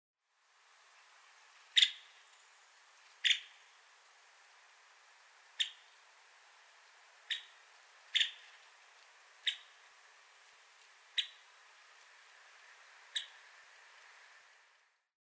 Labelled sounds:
Nuttall's Woodpecker (Dryobates nuttallii)
- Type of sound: call
- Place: Pine Creek Rd off Sunrise Hwy, Cleveland National Forest. San Diego Co, California, United States
- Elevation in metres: 1600
- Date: 2012-11-28 09:39